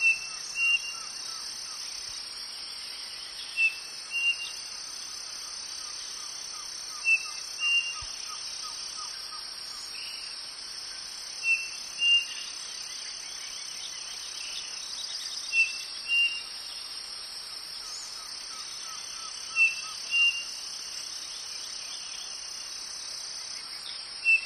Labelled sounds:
Striped Cuckoo (Tapera naevia)
- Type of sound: song